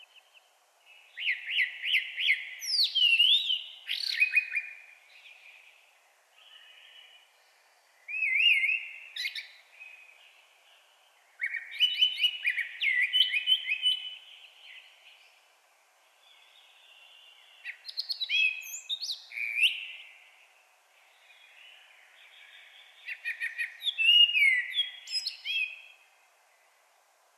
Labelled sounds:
Chinese Blackbird (Turdus mandarinus)